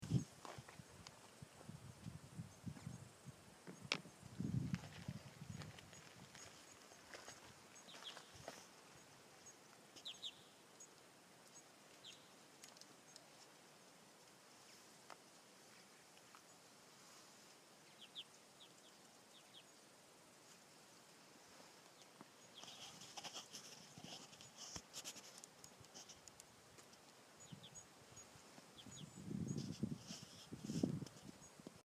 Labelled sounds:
Purple Martin (Progne subis)
- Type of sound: flight call
- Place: Nogales, Santa Cruz County, Arizona, United States
- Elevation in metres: 1200
- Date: 2015-06-06 09:30
- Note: This was 2 or 3 birds that appeared to be nesting in a nearby saguaro with a large cavity as they were flying around it and seemed to be coming in and out of it. The birds were flying around as they were vocalizing and were probably 50-100ft from me. Weather was clear and about 75F and recording is unmodified